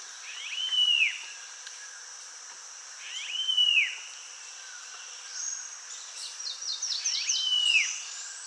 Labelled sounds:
Chestnut-sided Shrike-Vireo (Vireolanius melitophrys)
- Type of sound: call
- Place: track to peak nr Quetzal camp, El Triunfo, Mexico
- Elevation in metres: 2300
- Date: 2022-03-23 08:00